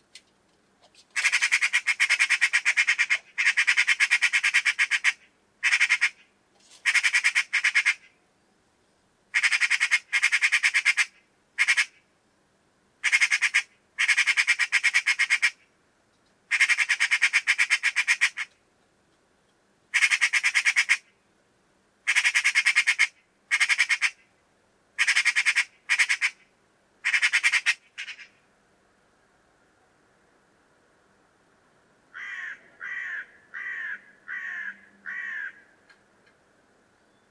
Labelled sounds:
Hooded Crow (Corvus cornix)
- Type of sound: call